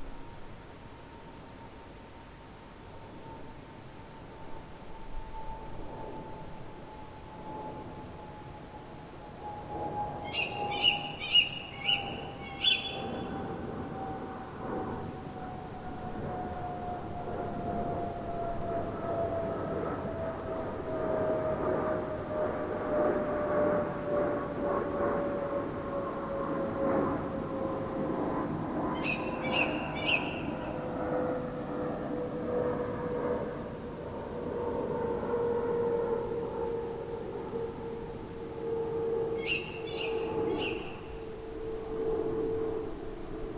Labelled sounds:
Tawny Owl (Strix aluco)